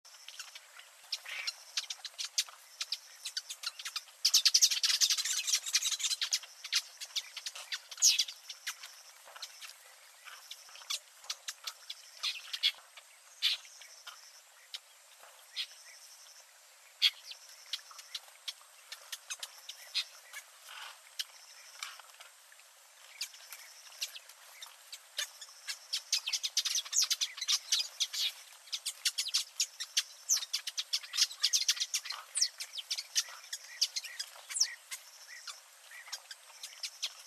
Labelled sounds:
Black-headed Weaver (Ploceus melanocephalus)
- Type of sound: call, song
- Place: brazo del este, sevilla, andalucía, Spain
- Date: 2016-08-13